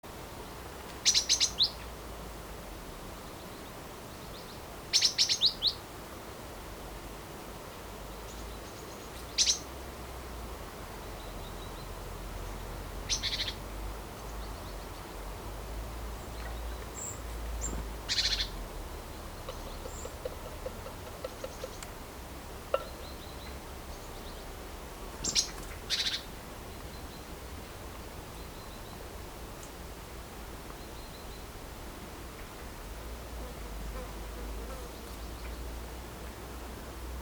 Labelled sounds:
Great Tit (Parus major)
- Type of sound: call
- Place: Alushta, Russian Federation
- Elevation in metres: 160
- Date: 2016-08-06 09:00